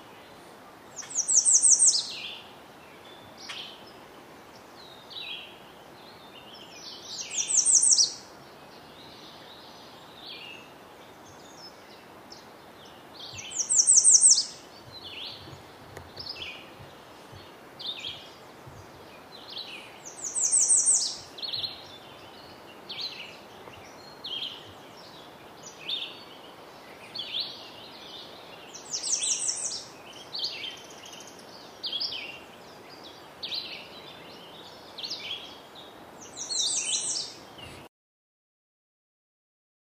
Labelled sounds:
American Redstart (Setophaga ruticilla)
- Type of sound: song